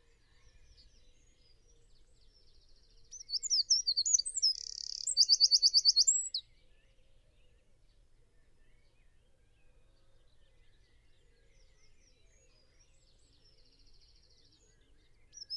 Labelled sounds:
Eurasian Wren (Troglodytes troglodytes)
- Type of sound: song